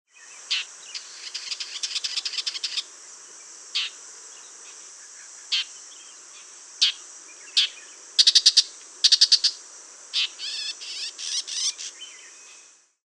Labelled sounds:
Brown Shrike (Lanius cristatus)
- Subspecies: lucionensis